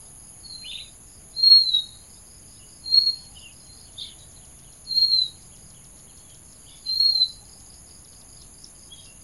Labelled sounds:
Siberian Rubythroat (Calliope calliope)
- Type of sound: call
- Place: Tambon Sop Pat, Amphoe Mae Mo, Chang Wat Lampang, Thailand
- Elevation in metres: 320
- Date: 2021-10-23 08:00